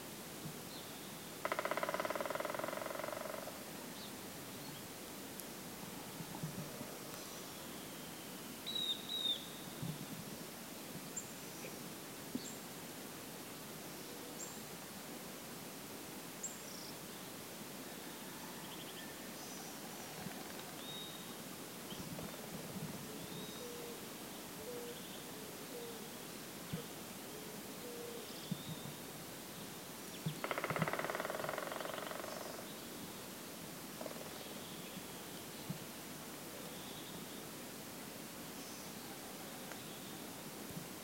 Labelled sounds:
Guayaquil Woodpecker (Campephilus gayaquilensis)
- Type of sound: drumming